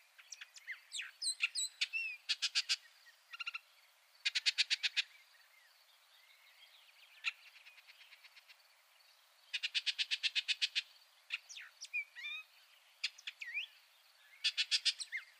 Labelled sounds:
Bullock's Oriole (Icterus bullockii)
- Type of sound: dawn song